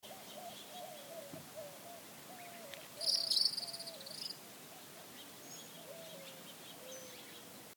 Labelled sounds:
Tropical Kingbird (Tyrannus melancholicus)
- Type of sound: call
- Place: Ahakhav Tribal Preserve, Parker, Arizona, United States
- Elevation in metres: 110
- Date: 2013-06-17 10:15
- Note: Bird was part of a pair and was about 20 m away calling from a telephone wire near a large cottonwood tree which presumably housed its nest